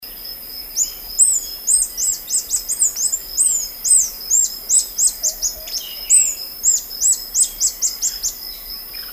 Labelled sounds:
Reddish Hermit (Phaethornis ruber)
- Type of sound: Song
- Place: RPPN Serra Bonita, Camacan, Bahia., Brazil
- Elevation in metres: 700
- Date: 2009-01-23 08:05